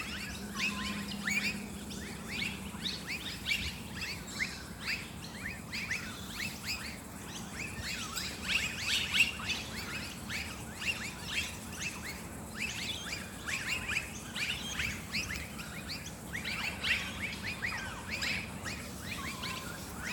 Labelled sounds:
Blue-faced Honeyeater (Entomyzon cyanotis)
- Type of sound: call